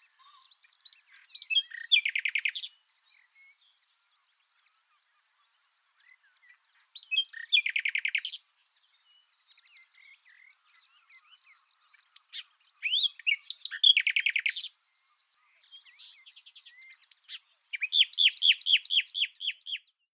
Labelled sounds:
Common Nightingale (Luscinia megarhynchos)
- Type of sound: song